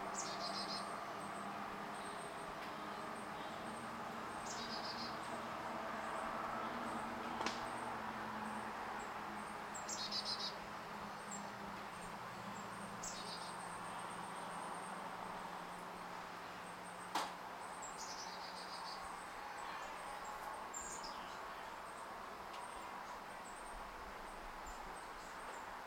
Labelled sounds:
Carolina Chickadee (Poecile carolinensis)